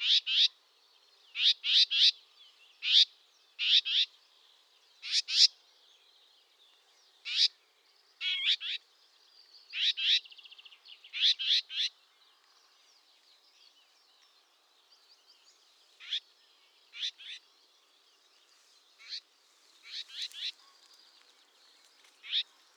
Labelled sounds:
Common Whitethroat (Curruca communis)
- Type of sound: alarm call